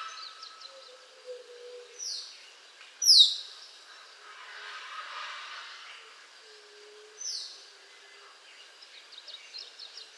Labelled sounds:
Rose-throated Becard (Pachyramphus aglaiae)
- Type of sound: call